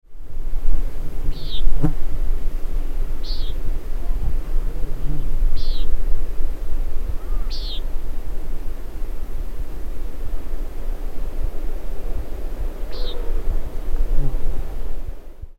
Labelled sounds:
Common Nighthawk (Chordeiles minor)
- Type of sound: call
- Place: Vixen Lake, Kawartha Highlands, Ontario, Canada
- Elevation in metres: 280
- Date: 2011-07-12 20:21
- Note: 2 flying high, 'boom' at end